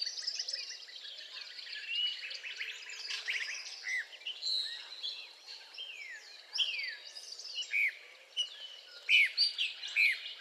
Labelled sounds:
Streak-backed Oriole (Icterus pustulatus)